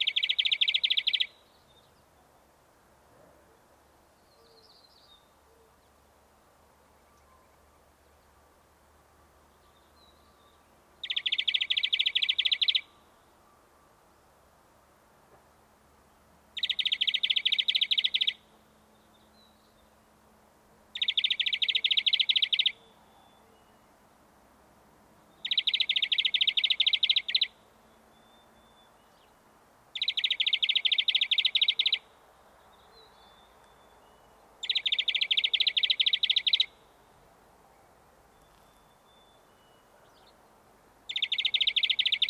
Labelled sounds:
Juniper Titmouse (Baeolophus ridgwayi)
- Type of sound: song